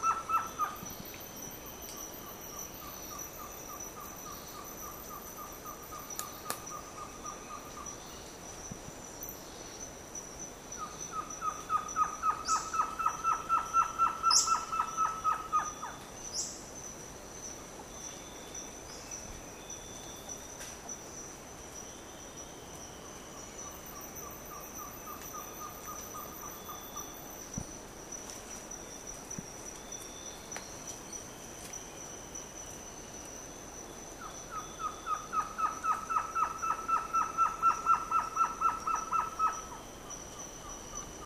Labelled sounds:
Green-backed Trogon (Trogon viridis)
- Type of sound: song